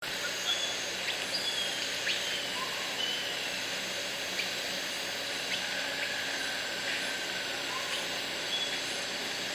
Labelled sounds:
Fiery-capped Manakin (Machaeropterus pyrocephalus)
- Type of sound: call
- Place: Purus River, Boca do Acre, State of Amazonas, Brazil
- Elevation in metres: 150
- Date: 2016-05-18 08:00